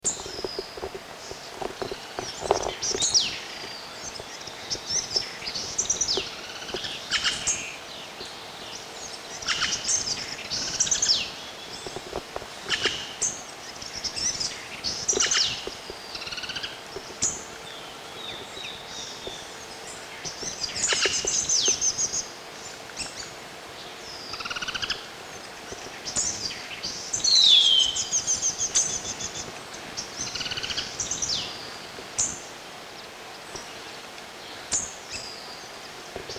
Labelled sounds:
White-headed Brushfinch (Atlapetes albiceps)
- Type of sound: call, song
- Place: near Sozoranga, Loja, Ecuador
- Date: 1991-02-04
- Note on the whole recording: Previously published on AVoCet as AV10213. Certainty: 100%. ID determined by: not specifically indicated; recordist normally sees birds recorded and indicates if any question; matches XC cuts. GPS: Google Earth